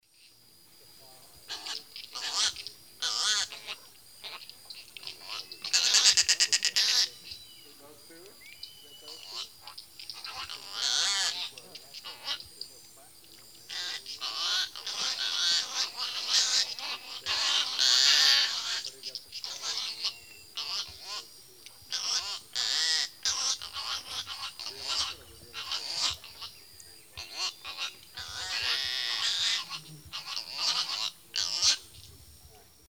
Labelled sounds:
Snail Kite (Rostrhamus sociabilis)
- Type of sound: call (2 types)